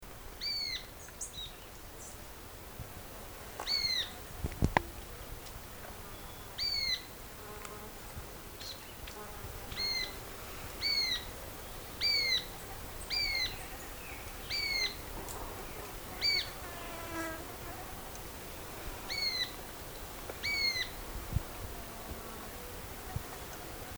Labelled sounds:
Maranon Spinetail (Synallaxis maranonica)
- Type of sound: alarm call
- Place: Tamborapa, Cajamarca, Peru
- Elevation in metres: 500
- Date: 2016-06-30 09:00